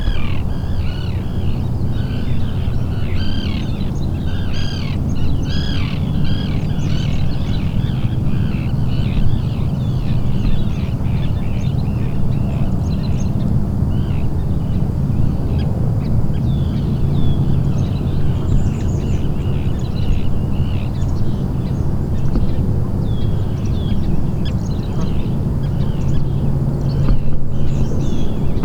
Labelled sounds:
Common Tern (Sterna hirundo)
- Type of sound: call